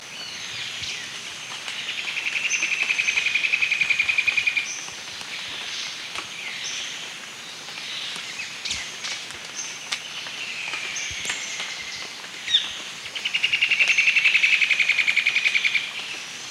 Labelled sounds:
White-flanked Antwren (Myrmotherula axillaris)
- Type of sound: song
- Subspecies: axillaris
- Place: km 88 area, Bolivar, Venezuela
- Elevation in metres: 100
- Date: 2002-07-25 07:00
- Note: ID certainty 100%. (Archiv. tape 152 side B track 7 seq. B)